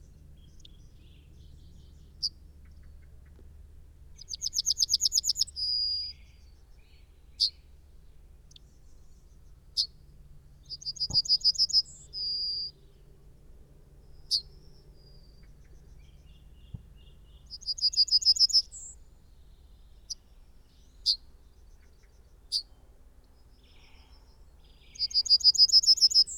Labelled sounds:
Yellowhammer (Emberiza citrinella)
- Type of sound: call, song
- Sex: male
- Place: Ryedale District (near West Lutton), North Yorkshire, England, United Kingdom
- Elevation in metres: 90
- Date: 2015-03-19 07:07